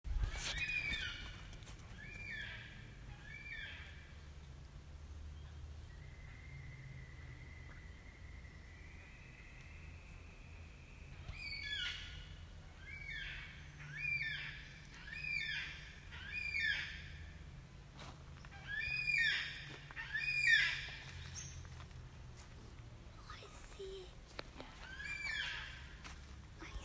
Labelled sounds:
Yellow-tailed Black Cockatoo (Zanda funerea)
- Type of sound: flight call
- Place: Mount Glorious, Moreton Bay Region, Queensland, Australia
- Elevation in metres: 600
- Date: 2022-04-03 10:30
- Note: Couple of birds above the rainforest trees - could barely see them among the leaves, but about the wingspan of a crow